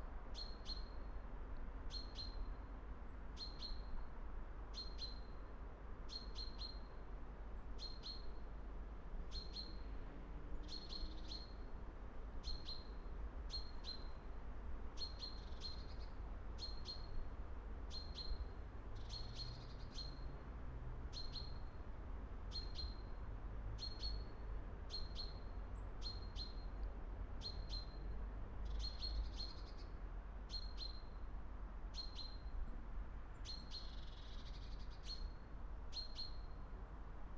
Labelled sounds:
Common Chaffinch (Fringilla coelebs)
- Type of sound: alarm call